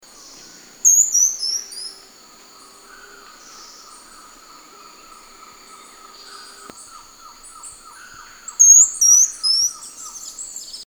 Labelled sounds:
Hook-billed Hermit (Glaucis dohrnii)
- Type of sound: canto
- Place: RPPN Estação Veracel, Porto Seguro-BA, Bahia, Brazil
- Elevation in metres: 80
- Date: 2016-09-16 07:15
- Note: remarks:Fotografia; habitat:Mata Atlântica; recorder:Sony PCM-M10; microphone:Sennheiser ME-066; volume setting:6.; weather:Ensolarado